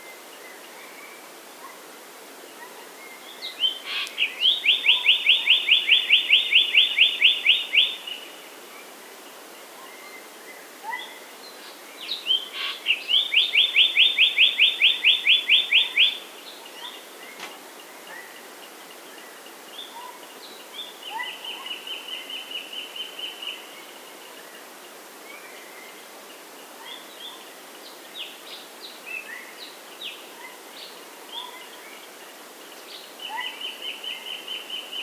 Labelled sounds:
Ashy Drongo (Dicrurus leucophaeus)
- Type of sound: song